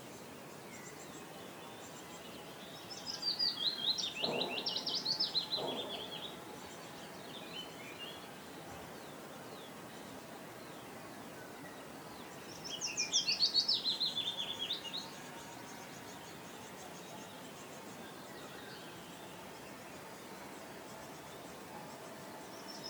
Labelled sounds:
Willow Warbler (Phylloscopus trochilus)
- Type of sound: song